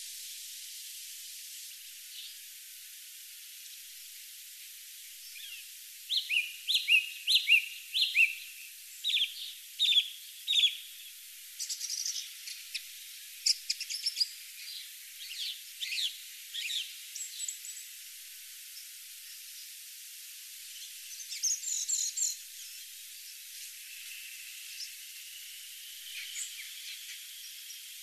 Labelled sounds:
Song Thrush (Turdus philomelos)
- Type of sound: song